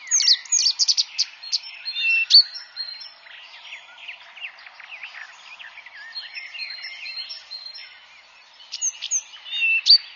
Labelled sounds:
Blyth's Reed Warbler (Acrocephalus dumetorum)